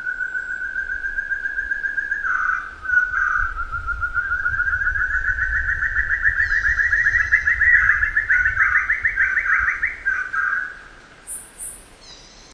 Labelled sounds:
Ferruginous Partridge (Caloperdix oculeus)
- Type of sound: Song